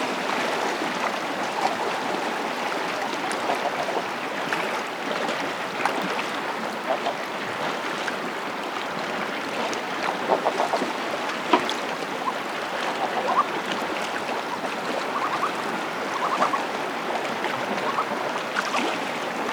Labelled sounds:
Common Eider (Somateria mollissima)